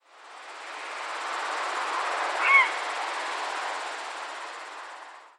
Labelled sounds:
Grey Heron (Ardea cinerea)
- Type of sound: flight call
- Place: Gmina Ustrzyki Dolne (near Brzegi Dolne), bieszczadzki, Województwo podkarpackie, Poland
- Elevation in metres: 440
- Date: 2019-07-28 01:06
- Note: Recorded at night in the mountain village, high pass filters 700Hz 12dB, low pass filters 5000 Hz 24 dB, ZOOM H1